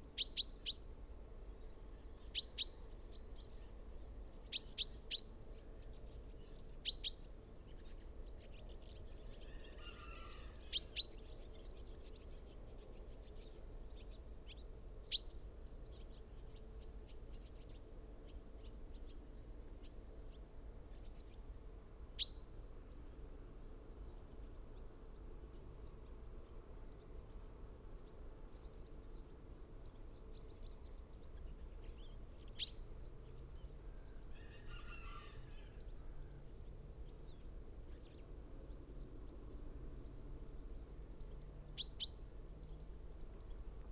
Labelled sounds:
Common Chaffinch (Fringilla coelebs)
- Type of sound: call